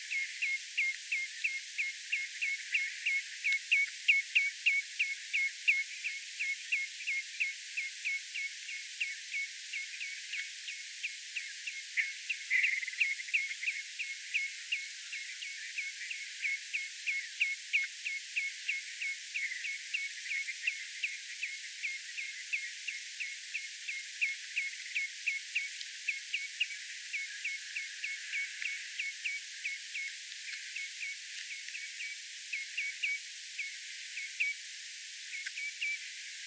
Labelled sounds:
Common Redshank (Tringa totanus)
- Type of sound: song
- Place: Highland, Scotland, United Kingdom
- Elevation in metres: 300
- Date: 2016-05-06 08:00